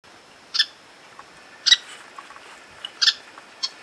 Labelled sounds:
Oustalet's Tyrannulet (Phylloscartes oustaleti)
- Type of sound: song
- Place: PE Intervales, Ribeirao Grande, São Paulo, Brazil
- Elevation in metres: 950
- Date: 2018-09-12 14:29